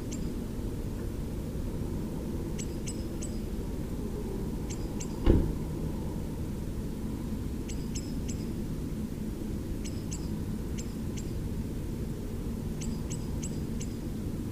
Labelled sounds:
Common Blackbird (Turdus merula)
- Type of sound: alarm call